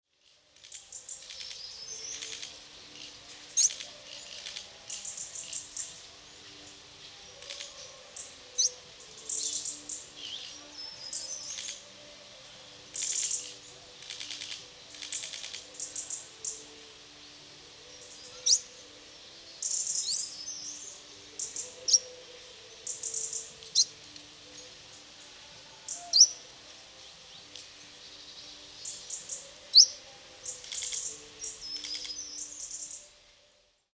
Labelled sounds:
Hume's Leaf Warbler (Phylloscopus humei)
- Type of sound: call
- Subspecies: humei
- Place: Parc del Laberint d'Horta (near Barcelona), Barcelona, Catalunya, Spain
- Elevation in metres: 180
- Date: 2022-12-31 10:30